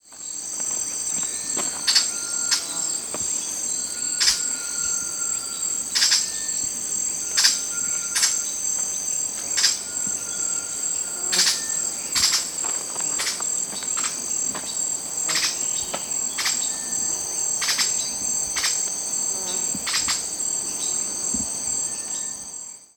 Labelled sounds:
Cinnamon-rumped Foliage-gleaner (Philydor pyrrhodes)
- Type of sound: call
- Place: Montsinéry-Tonnegrande, Rivière des Cascades, French Guiana
- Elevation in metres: 10
- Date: 2021-04-12 18:30